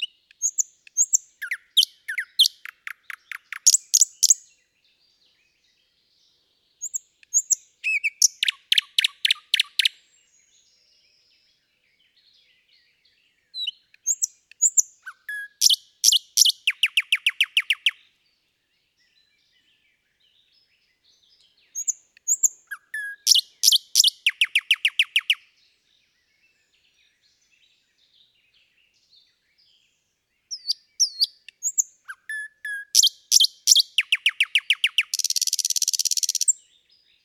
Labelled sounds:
Thrush Nightingale (Luscinia luscinia)
- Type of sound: song